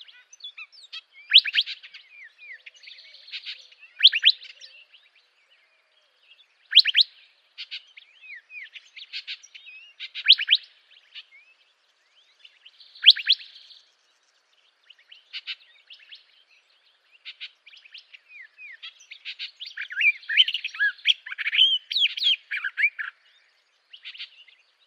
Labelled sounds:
Curve-billed Thrasher (Toxostoma curvirostre)